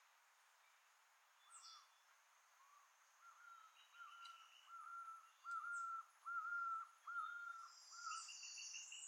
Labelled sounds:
Golden-headed Quetzal (Pharomachrus auriceps)
- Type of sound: song
- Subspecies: auriceps
- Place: Mindo (near San Carlos), Cantón San Miguel de Los Bancos, Pichincha, Ecuador
- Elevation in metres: 1500
- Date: 2023-08-15 11:30